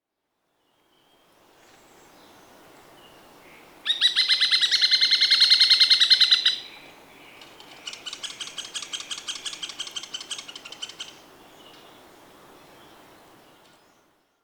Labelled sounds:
Crimson-breasted Woodpecker (Dryobates cathpharius)
- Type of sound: call
- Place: Sindhupalchok (near Helambu), Bagmati, Central Region, Nepal
- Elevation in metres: 3500
- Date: 2013-03-25 10:00